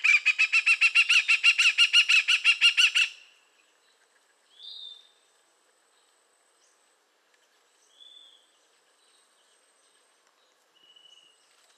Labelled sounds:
Roadside Hawk (Rupornis magnirostris)
- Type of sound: call